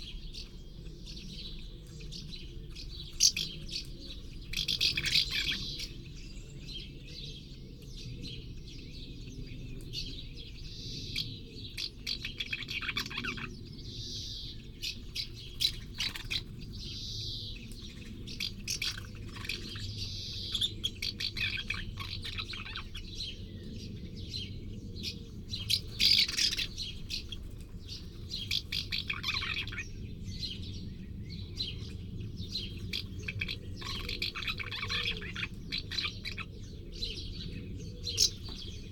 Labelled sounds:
Common House Martin (Delichon urbicum)